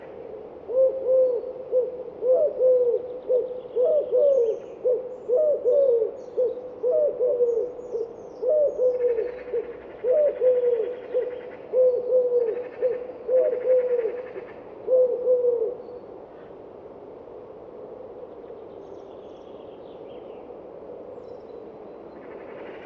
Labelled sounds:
Eurasian Collared Dove (Streptopelia decaocto)
- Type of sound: song
- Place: F44 - LA-CHAPELLE-SUR-ERDRE, center, France
- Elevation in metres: 30
- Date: 2020-06-01 08:11
- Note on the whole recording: Zoom H6 - Dodotronic AOM5024L parabole